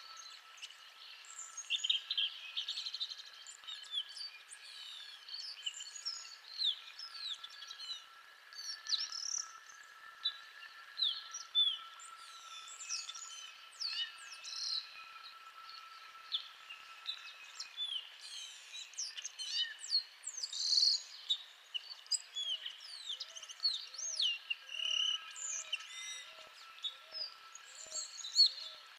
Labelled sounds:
Greyish Baywing (Agelaioides badius)